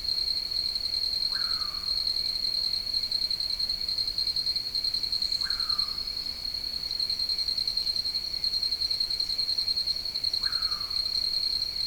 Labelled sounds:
Ocellated Poorwill (Nyctiphrynus ocellatus)
- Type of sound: song